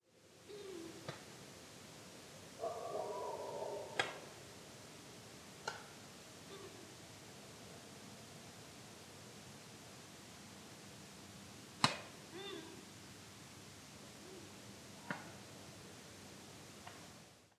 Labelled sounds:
Long-eared Owl (Asio otus)
- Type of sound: song, wing flaps
- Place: Holmnäs, Umeå, Västerbottens län, Sweden
- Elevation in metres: 70
- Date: 2022-03-12 04:00